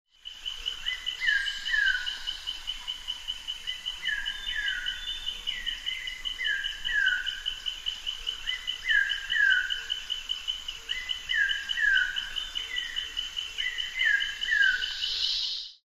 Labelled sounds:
Olive Long-tailed Cuckoo (Cercococcyx olivinus)
- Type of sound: song
- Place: Abrafo Forest, Ghana
- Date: 2022-03-24 09:00